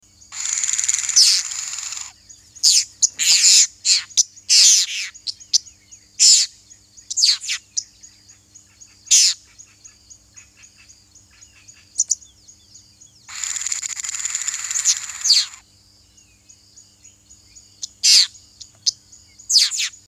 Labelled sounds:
Yellow-billed Oxpecker (Buphagus africanus)
- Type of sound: call
- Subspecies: africanus
- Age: adult
- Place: Sabie Game Reserve (near Sabie Park), Ehlanzeni District Municipality, Mpumalanga, South Africa
- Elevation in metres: 320
- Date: 2021-12-01 11:30
- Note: This recording was created as a lone adult bird perched at the nest entrance spotted two arriving adults of the same cooperative breeding group. The track consists of warning calls by the perched adult and multiple contact calls by the arriving two adults as they came in to land. Vegetation type: Mixed Combretum / Marula Woodland